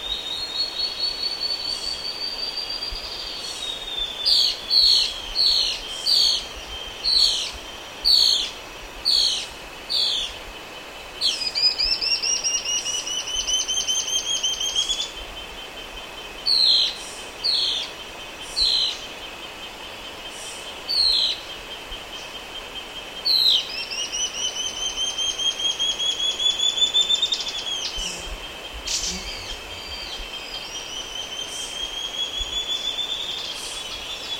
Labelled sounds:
Ocellated Antbird (Phaenostictus mcleannani)